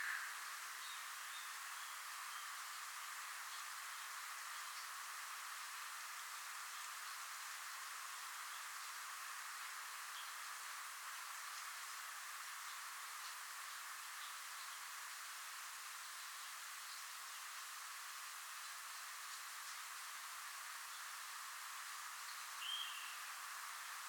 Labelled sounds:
Water Rail (Rallus aquaticus)
- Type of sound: flight call
- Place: Maarn, Utrechtse Heuvelrug, Utrecht, Netherlands
- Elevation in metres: 10
- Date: 2018-06-29 00:00